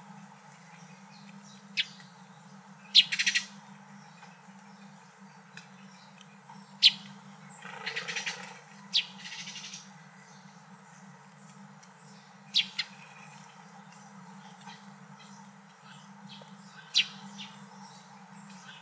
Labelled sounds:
Eurasian Tree Sparrow (Passer montanus)